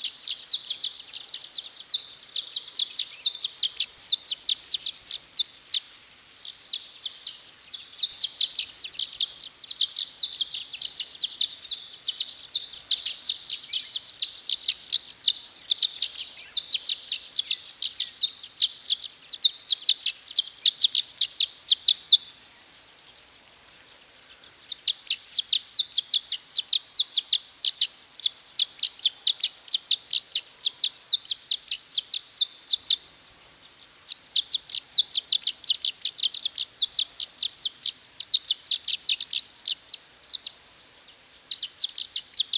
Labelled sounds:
Violet-green Swallow (Tachycineta thalassina)
- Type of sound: song